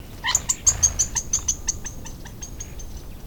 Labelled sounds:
Gambel's Quail (Callipepla gambelii)
- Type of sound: alarm call
- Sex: male
- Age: adult
- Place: Finisterra, Pima County, Arizona, United States
- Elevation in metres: 950
- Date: 2024-01-09 09:30
- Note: Recording trimmed and normalized. Calling, from thorn scrub about 1m off the ground, before flying off